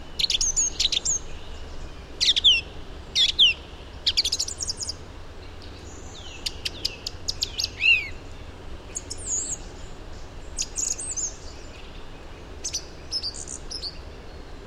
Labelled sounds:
Song Thrush (Turdus philomelos)
- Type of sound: song
- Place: Les Arcades, Nort-sur-Erdre, Loire-Atlantique, Pays de la Loire, France
- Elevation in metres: 20
- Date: 2016-01-08 09:30